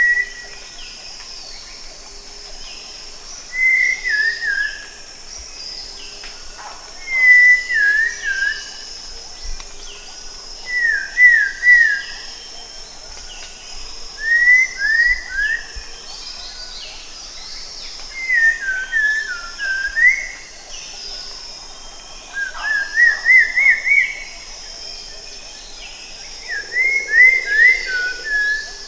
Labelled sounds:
Rufous-tailed Shama (Copsychus pyrropygus)
- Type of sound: song